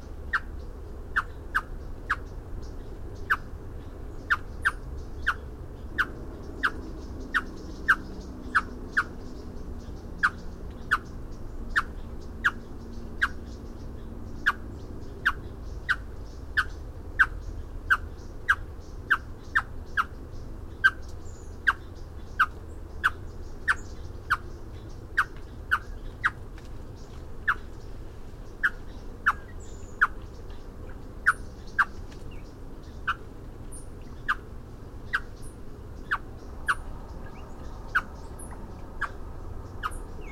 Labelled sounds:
Blue Mockingbird (Melanotis caerulescens)
- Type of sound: alarm call